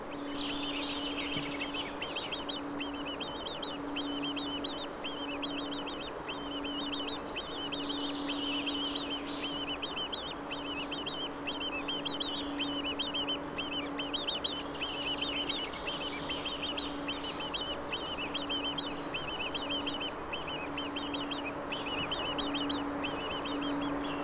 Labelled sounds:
Great Crested Grebe (Podiceps cristatus)
- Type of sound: begging call, call
- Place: Longvilliers, Essonne, Île-de-France, France
- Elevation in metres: 110
- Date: 2011-07-10 09:30